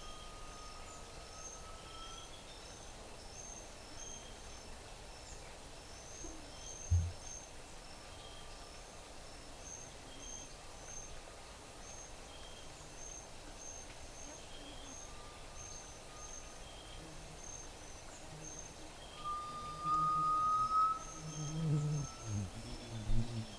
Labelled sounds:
Cinereous Tinamou (Crypturellus cinereus)
- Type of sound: song